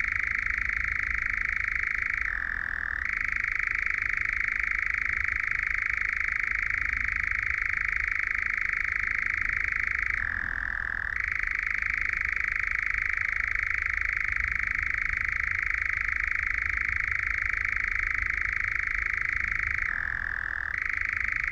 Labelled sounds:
European Nightjar (Caprimulgus europaeus)
- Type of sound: song